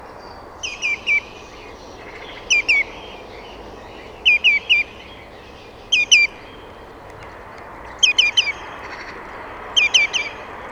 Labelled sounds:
Common Greenshank (Tringa nebularia)
- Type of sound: flight call
- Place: Komen-Waasten, Henegouwen, Waals Gewest, Belgium
- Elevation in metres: 20
- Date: 2020-09-13 10:00